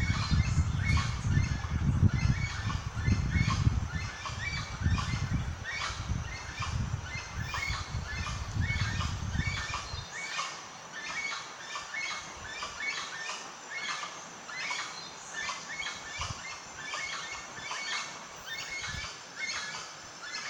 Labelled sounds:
Grey-headed Chachalaca (Ortalis cinereiceps)
- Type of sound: alarm call